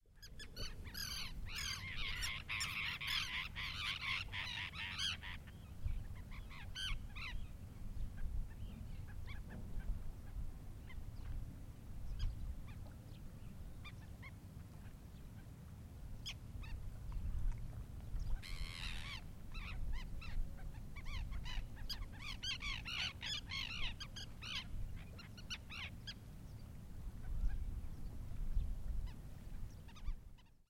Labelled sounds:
White-cheeked Tern (Sterna repressa)
- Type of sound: call, flight call
- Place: Lulu Island, Abu Dhabi, United Arab Emirates
- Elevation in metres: 0
- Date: 2015-04-18 09:00
- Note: About 25 adults allowed very close approach on a beach on Lulu Island. Birds do not breed here, but small colonies exist on small islands not far away and birds often settle on this beach, particularly in spring prior to moving to the breeding colonies. Almost all birds were breeding plumage adults and calls included flight calls and excited bursts of calling, particularly when one or two flying birds settled amongst the loafers